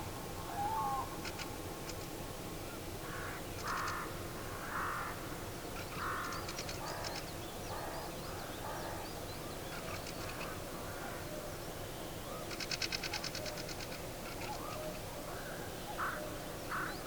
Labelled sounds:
Fieldfare (Turdus pilaris)
- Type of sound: call